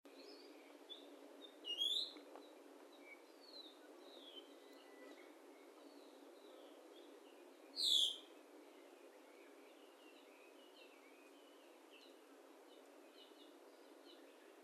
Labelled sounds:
Iiwi (Drepanis coccinea)
- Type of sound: call
- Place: Alaka'i Swamp trail, Kaua'i, Hawaii, United States
- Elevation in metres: 1230
- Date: 2008-03-22 09:45
- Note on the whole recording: Natural calls of adult near nest under construction